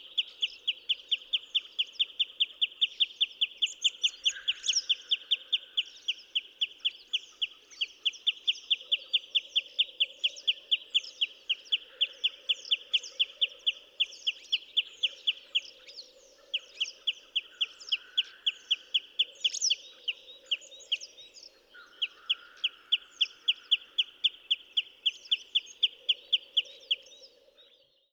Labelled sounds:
Wood Sandpiper (Tringa glareola)
- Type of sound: alarm call